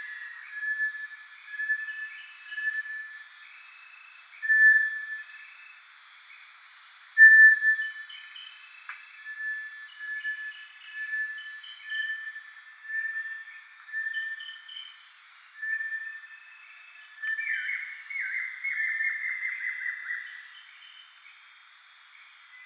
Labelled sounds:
Bartlett's Tinamou (Crypturellus bartletti)
- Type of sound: song